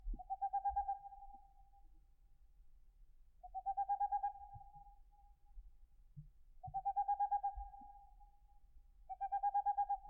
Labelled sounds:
Boreal Owl (Aegolius funereus)
- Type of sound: song
- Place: Jokkmokk, Norrbottens län, Sweden
- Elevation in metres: 120
- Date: 2015-04-02 01:00